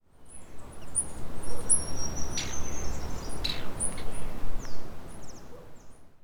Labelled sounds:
Rufous-crowned Tody-Flycatcher (Poecilotriccus ruficeps)
- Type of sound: song
- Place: Reserva San Rafael, Vereda La Aguadita, Fusafasugá, Cundinamarca, Colombia
- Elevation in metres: 2000
- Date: 2015-05-09 13:33
- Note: Distance: 20 m to mic. ID accurancy: 100%. Habitat: Low dense shrubs in Secondary montane forest. Code: 150509_2400. TASCAM DR 100 MKII with internal mic